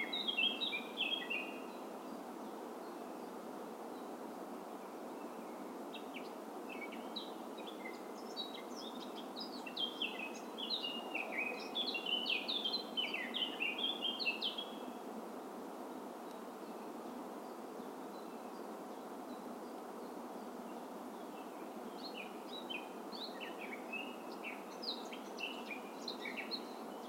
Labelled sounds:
Eurasian Blackcap (Sylvia atricapilla)
- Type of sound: song